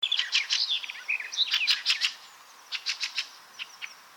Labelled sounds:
Fieldfare (Turdus pilaris)
- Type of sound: flight call
- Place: Heikkilä, Kirkkonummi, Uusimaa, Finland
- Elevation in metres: 30
- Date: 2014-05-25 06:08
- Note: Clip from XC211083